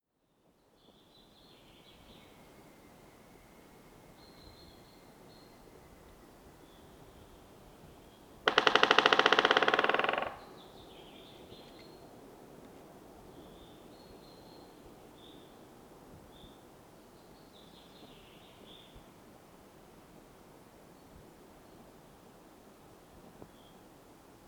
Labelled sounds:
White-backed Woodpecker (Dendrocopos leucotos)
- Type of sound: drumming
- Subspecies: lilfordi
- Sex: male
- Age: adult
- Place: La Jacetania (near Zuriza), Huesca, Aragón, Spain
- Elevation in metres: 1300
- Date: 2021-04-02 13:00